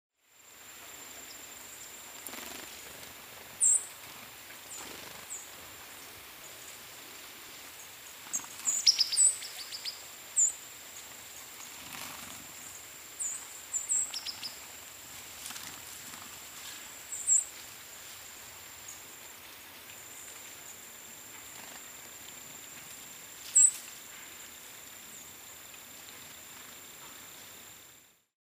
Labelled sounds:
White-throated Sparrow (Zonotrichia albicollis)
- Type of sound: call, flight call
- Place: Mammoth Cave National Park, Kentucky, United States
- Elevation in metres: 280
- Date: 2014-11-07 09:56
- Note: at least first call in flight active flock in weedy open area surrounded by forest